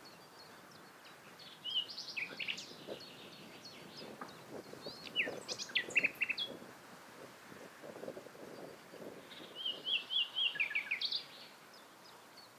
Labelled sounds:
Common Nightingale (Luscinia megarhynchos)
- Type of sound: song